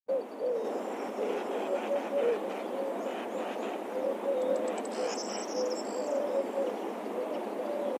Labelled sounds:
Eurasian Hoopoe (Upupa epops)
- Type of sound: flight call
- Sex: male
- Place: cerca del pantano de la minilla, sevilla, andalucía, Spain
- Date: 2015-06-05
- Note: El ecosistema es un bosque mediterráneo de quercíneas y algunos acebuches con mucho matorral y salpicado de construcciones ganaderas y almacenes agrícolas. También hay cerca un pantano con algunos grandes eucaliptos y algunos valles más humbríos